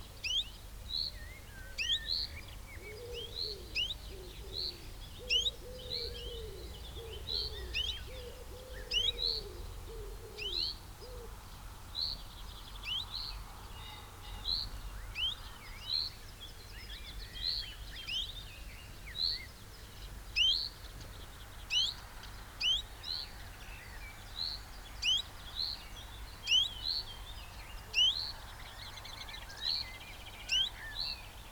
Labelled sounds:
Common Chiffchaff (Phylloscopus collybita)